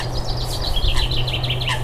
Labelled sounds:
Common Chaffinch (Fringilla coelebs)
- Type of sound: song
- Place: Roosendaal, Roosendaal, Noord-Brabant, Netherlands
- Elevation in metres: 0
- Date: 2021-04-03 19:44